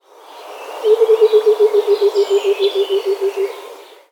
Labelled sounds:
Burchell's Coucal (Centropus burchellii)
- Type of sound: call
- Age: adult
- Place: City of Matlosana (near Klerksdorp), Southern DC, North West, South Africa
- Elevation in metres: 1300
- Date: 2021-01-31 15:30
- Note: Bird calling in the rain from suburban garden with plenty of trees